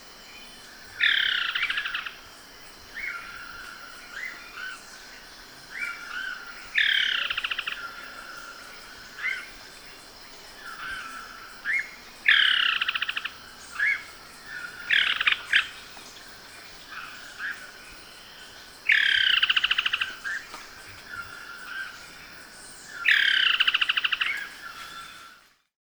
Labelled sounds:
Collared Trogon (Trogon collaris)
- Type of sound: call